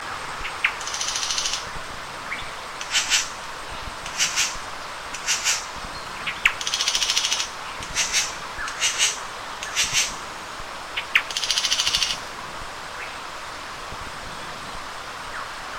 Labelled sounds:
Golden Monarch (Carterornis chrysomela)
- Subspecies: aurantiacus
- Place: Dabra, Southern Mamberamo basin, Papua, Indonesia
- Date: 2000-09-03 15:10